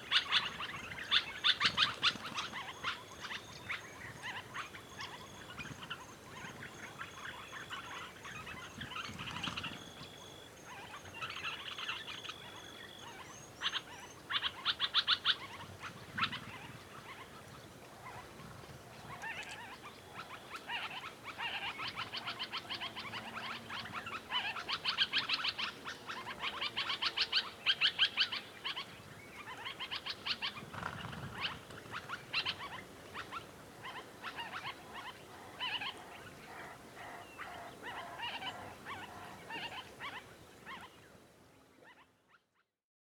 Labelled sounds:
Dark-capped Bulbul (Pycnonotus tricolor)
- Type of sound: call